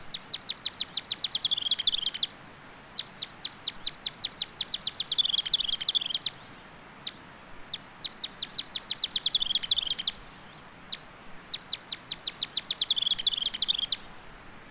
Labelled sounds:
Buff-winged Cinclodes (Cinclodes fuscus)
- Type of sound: song